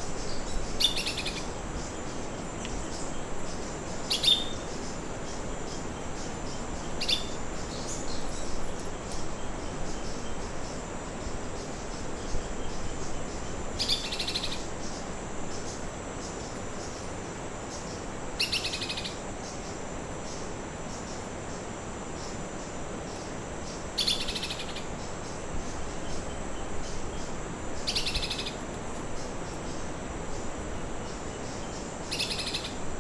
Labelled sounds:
Zeledon's Antbird (Percnostola zeledoni)
- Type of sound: call